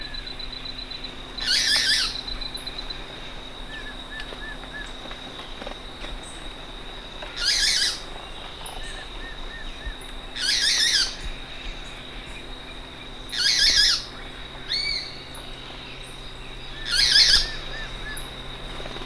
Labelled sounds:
Boat-billed Flycatcher (Megarynchus pitangua)
- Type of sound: call
- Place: Caripe area, Monagas, Venezuela
- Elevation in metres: 900
- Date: 1995-01-22 08:00
- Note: ID certainty 100%. (Archiv. tape 15 side A track 30 seq. A)